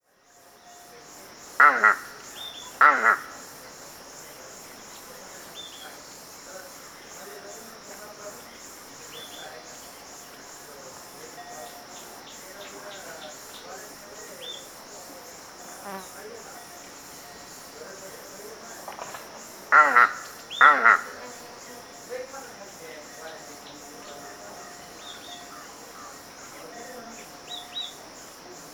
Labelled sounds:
Large-billed Crow (Corvus macrorhynchos)
- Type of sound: call
- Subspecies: intermedius
- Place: Australian Camp, Kaski, Gandaki Province, Nepal
- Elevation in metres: 2100
- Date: 2023-10-27 12:02